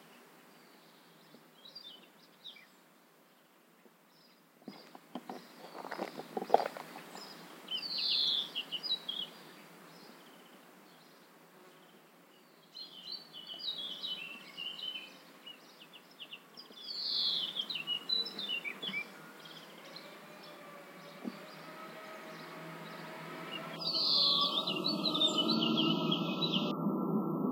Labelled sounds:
European Greenfinch (Chloris chloris)